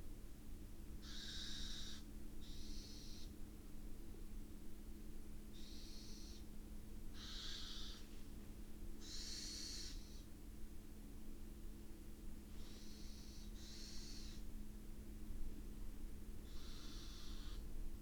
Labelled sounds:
Little Owl (Athene noctua)
- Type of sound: call